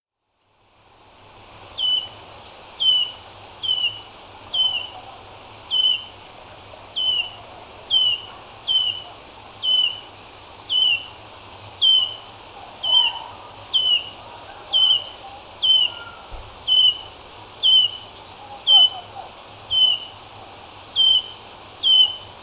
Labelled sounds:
Wood Warbler (Phylloscopus sibilatrix)
- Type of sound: call
- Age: adult
- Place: Sila National Park (near Longobucco), Provincia di Cosenza, Calabria, Italy
- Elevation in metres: 1300
- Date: 2021-08-11 16:40